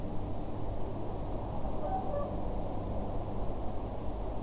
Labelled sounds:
Whooper Swan (Cygnus cygnus)
- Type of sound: nocturnal flight call
- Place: Great Britain (near Huddersfield), West Yorkshire, England, United Kingdom
- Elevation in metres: 150
- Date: 2021-04-06 02:06